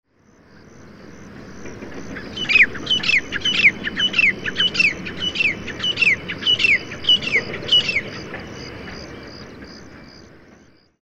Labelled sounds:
Grey Francolin (Ortygornis pondicerianus)
- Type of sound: call
- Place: Al Ansab, Muscat, Muscat Governorate, Oman
- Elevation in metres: 40
- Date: 2013-12-28 16:00
- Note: Bird Calling around sunset from thicket in a wadi. Close to some shallow pools. The inevitable construction site nearby. Recording Equipment: Telinga Pro 7 Stereo Dat Mic, Sounddevices 702